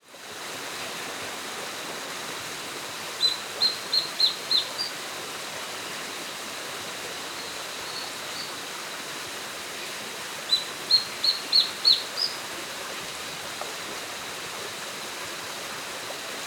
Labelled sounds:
Magdalena Antbird (Sipia palliata)
- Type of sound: song
- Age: adult
- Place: Cacique Térama Natural reserve, vereda Térama, El Peñón, Cundinamarca, Colombia
- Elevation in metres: 1500
- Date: 2021-05-09 08:00